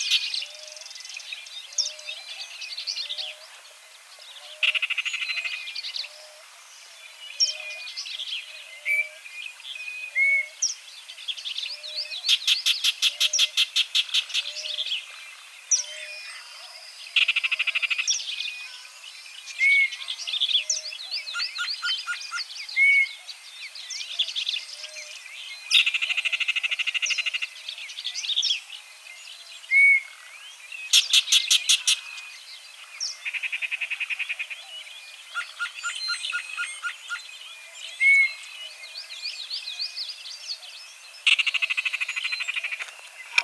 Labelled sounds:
Yellow-breasted Chat (Icteria virens)
- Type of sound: song